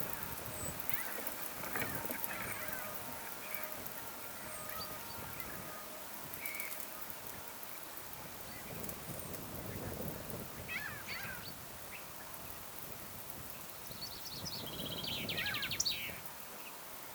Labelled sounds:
Common Chaffinch (Fringilla coelebs)